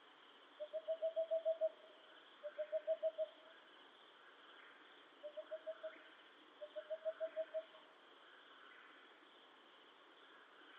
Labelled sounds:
Whiskered Screech Owl (Megascops trichopsis)
- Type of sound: song